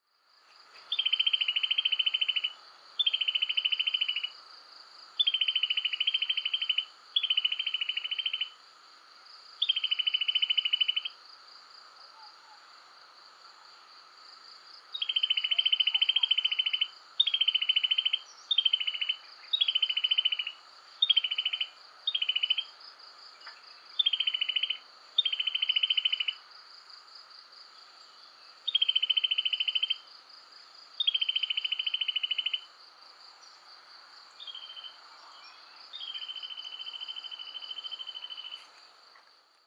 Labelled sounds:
Dark-necked Tailorbird (Orthotomus atrogularis)
- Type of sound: song
- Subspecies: nitidus
- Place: Dam lake and forest SW of Sangthong, Vientiane Prefecture, Laos
- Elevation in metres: 190
- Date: 2022-03-28 07:30